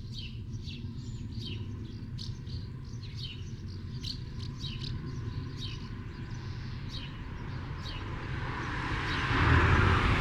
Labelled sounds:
Common House Martin (Delichon urbicum)